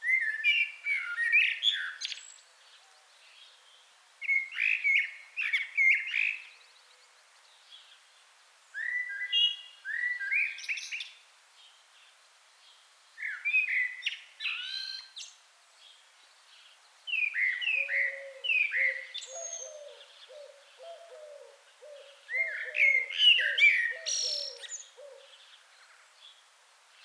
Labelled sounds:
Common Blackbird (Turdus merula)
- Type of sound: song